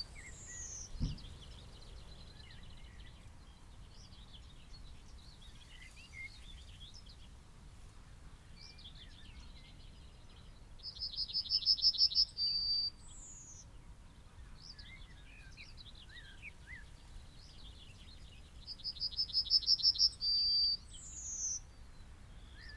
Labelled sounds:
Common Whitethroat (Curruca communis)
- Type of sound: song